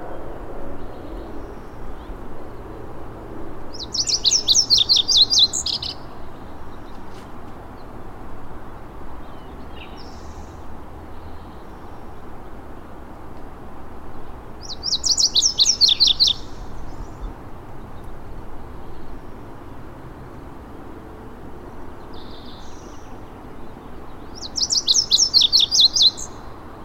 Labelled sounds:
Indigo Bunting (Passerina cyanea)
- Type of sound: song